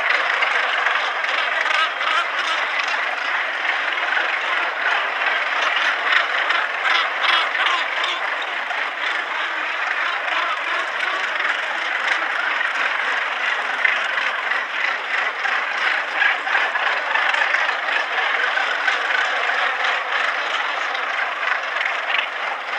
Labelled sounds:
Northern Gannet (Morus bassanus)
- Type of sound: call